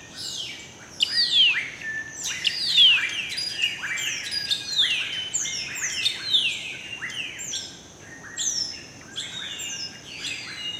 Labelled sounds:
Melodious Blackbird (Dives dives)
- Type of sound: call